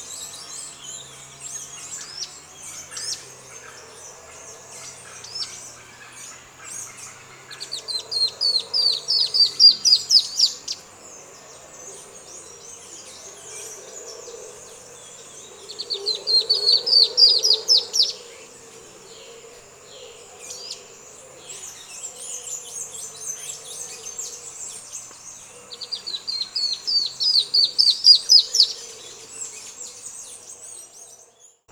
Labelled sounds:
Black-throated Antbird (Myrmophylax atrothorax)
- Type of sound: song